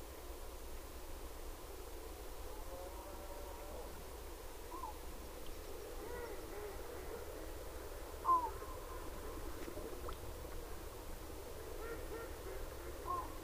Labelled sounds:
Eurasian Bittern (Botaurus stellaris)
- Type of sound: call